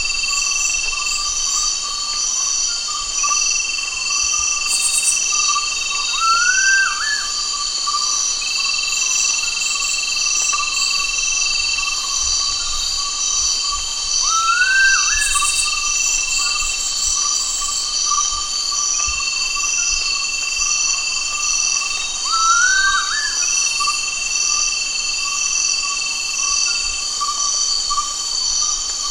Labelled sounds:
Gould's Frogmouth (Batrachostomus stellatus)
- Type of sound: song